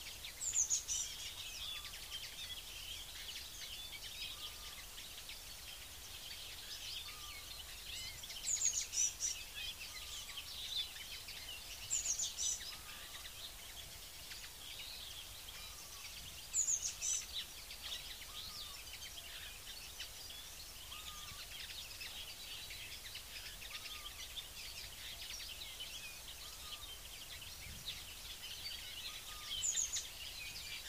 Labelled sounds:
Common Linnet (Linaria cannabina)